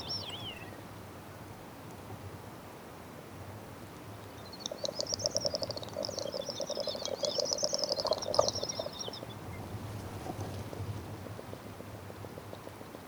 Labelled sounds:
Great Snipe (Gallinago media)
- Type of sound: song